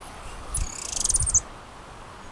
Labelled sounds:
Bronze-tailed Comet (Polyonymus caroli)
- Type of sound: song
- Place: Santa Eulalia road, Lima, Peru
- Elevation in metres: 2600
- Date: 2012-09-06 14:00